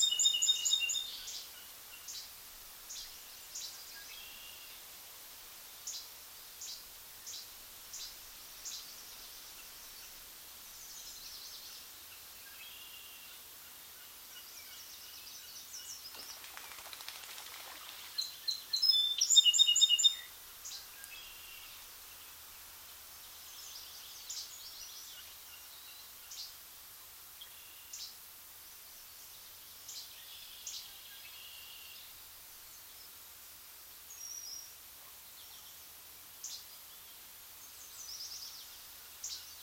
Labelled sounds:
Song Sparrow (Melospiza melodia)
- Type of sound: song